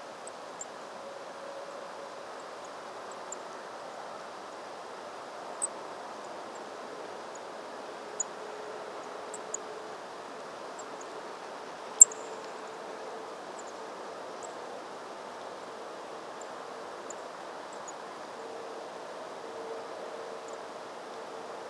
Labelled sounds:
Song Thrush (Turdus philomelos)
- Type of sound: nocturnal flight call